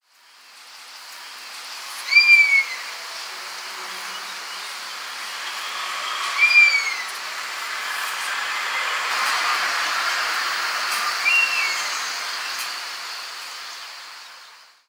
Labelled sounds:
European Honey Buzzard (Pernis apivorus)
- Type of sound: flight call
- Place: Avesa, Verona, Veneto, Italy
- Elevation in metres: 100
- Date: 2014-06-28 11:00
- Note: iPhone & VoiceRecord